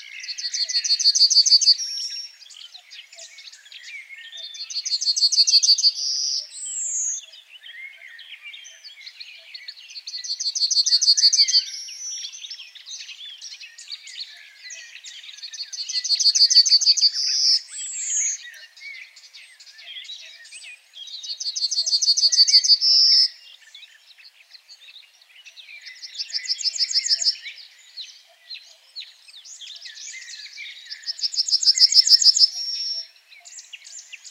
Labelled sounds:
Yellowhammer (Emberiza citrinella)
- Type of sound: song